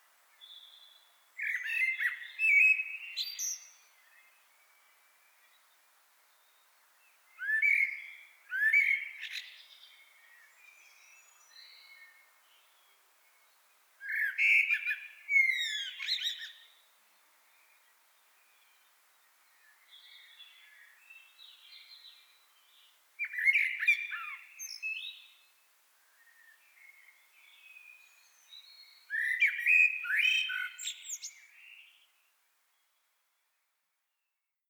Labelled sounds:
Common Blackbird (Turdus merula)
- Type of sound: dawn song